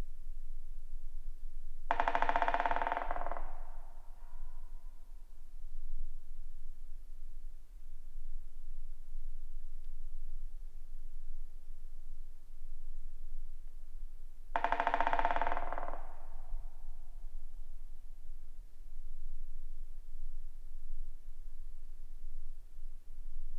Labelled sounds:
White-backed Woodpecker (Dendrocopos leucotos)
- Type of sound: drumming